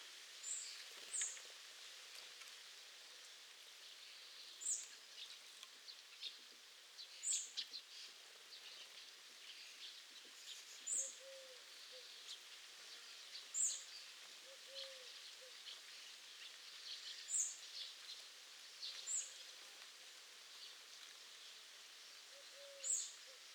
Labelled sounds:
Hawfinch (Coccothraustes coccothraustes)
- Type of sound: call